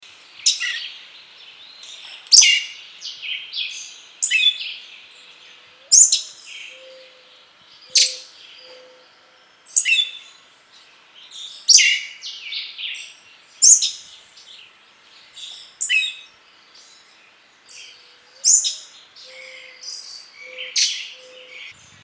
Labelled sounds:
Red-legged Thrush (Turdus plumbeus)
- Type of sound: call
- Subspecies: rubripes
- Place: Hacienda Cortina, La Guira NP, Pinar del Río, Cuba
- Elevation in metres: 120
- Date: 2015-04-08